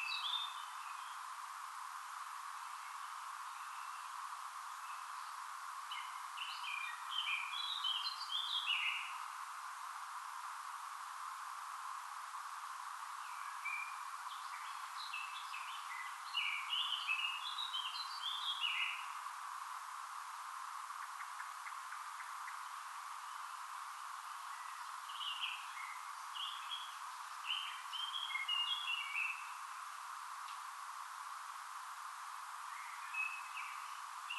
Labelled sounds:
Eurasian Blackcap (Sylvia atricapilla)
- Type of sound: song